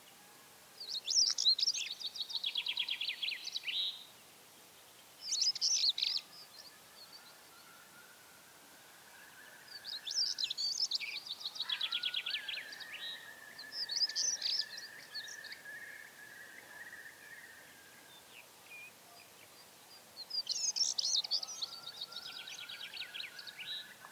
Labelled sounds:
European Stonechat (Saxicola rubicola)
- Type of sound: song
- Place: Kalmthout, Antwerpen, Vlaanderen, Belgium
- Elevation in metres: 20
- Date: 2020-04-02 00:00